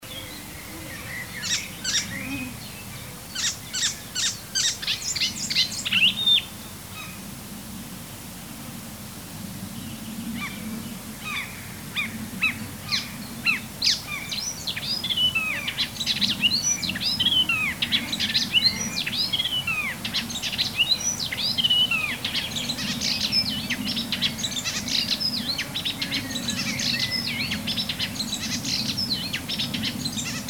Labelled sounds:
Icterine Warbler (Hippolais icterina)
- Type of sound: song
- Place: Hallands Väderö, Sweden
- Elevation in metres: 5
- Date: 2018-05-18 15:50